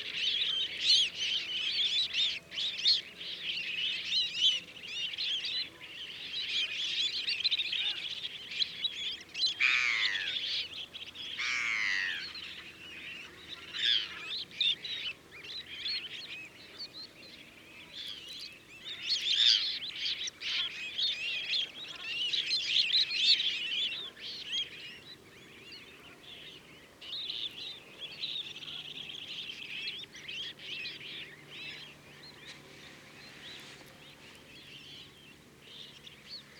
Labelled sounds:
Dunlin (Calidris alpina)
- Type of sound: alarm call